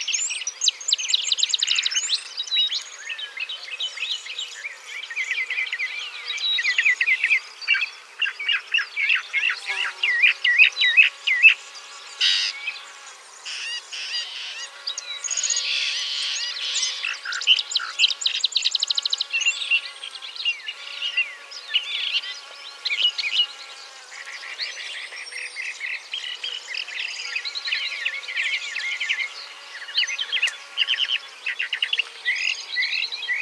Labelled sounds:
Northern Mockingbird (Mimus polyglottos)